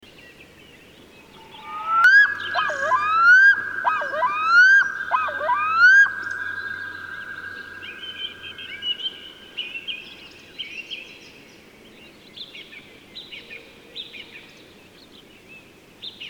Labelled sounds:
Black-throated Loon (Gavia arctica)
- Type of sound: call, song
- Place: Stora Valsjön, Unden, Västergötland, Sweden
- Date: 2010-04-27 20:56